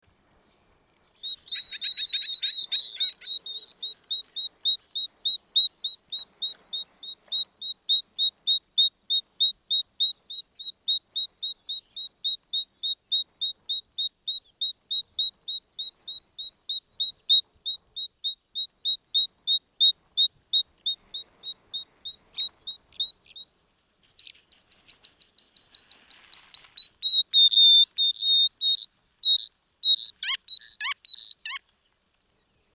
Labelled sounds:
Double-banded Courser (Rhinoptilus africanus)
- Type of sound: call, song
- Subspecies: raffertyi
- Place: Aledeghe WIldlife Reserve, Ethiopia
- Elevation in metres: 800
- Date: 2014-12-26 08:15
- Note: natural vocalization. At the beginning of a cut there are two birds displaying, where the would stand up straighter than normal while calling. Then one flies off and the other gives the constant piping calls. Towards the end of the cut the second bird flies and performs a flight display, in which it flew about 10m off the ground with more fluttery than usual wingbeats